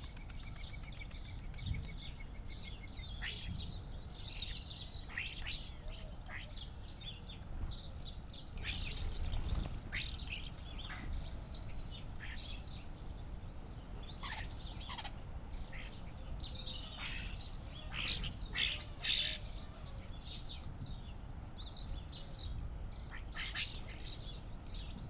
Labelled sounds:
Common Starling (Sturnus vulgaris)
- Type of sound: call